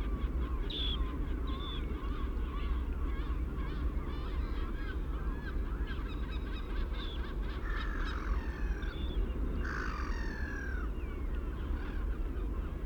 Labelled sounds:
Black-headed Gull (Chroicocephalus ridibundus)